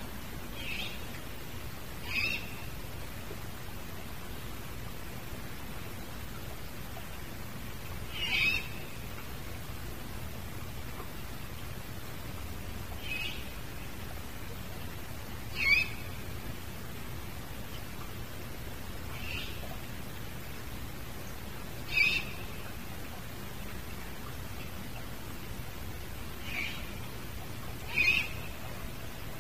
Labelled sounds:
Great Horned Owl (Bubo virginianus)
- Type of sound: call